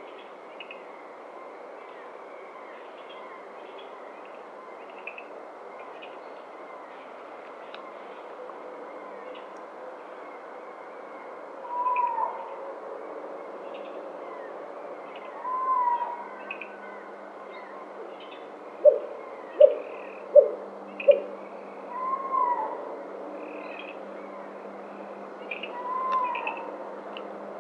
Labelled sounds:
Mottled Owl (Strix virgata)